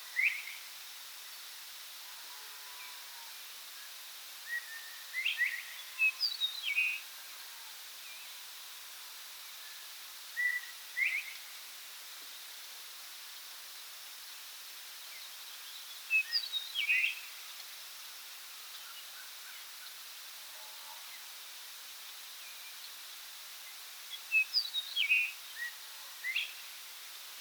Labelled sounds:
Northern Bobwhite (Colinus virginianus)
- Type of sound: song